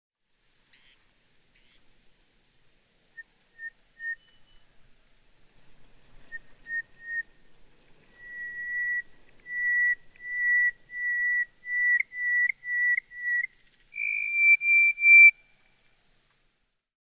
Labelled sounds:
Greater Hoopoe-Lark (Alaemon alaudipes)
- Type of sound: call, song
- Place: Al Wusta Governorate, Oman
- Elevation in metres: 160
- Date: 2023-01-22 09:00